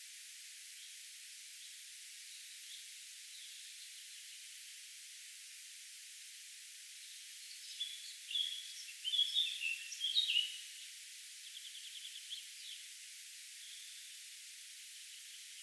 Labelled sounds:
Eurasian Blackcap (Sylvia atricapilla)
- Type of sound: song